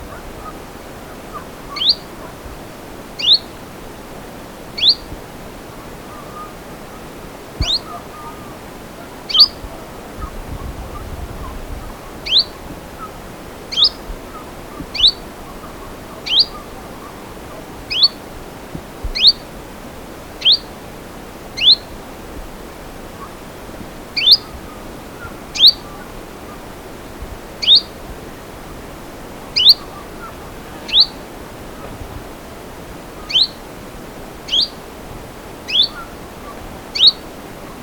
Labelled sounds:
Canary Islands Chiffchaff (Phylloscopus canariensis)
- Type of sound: call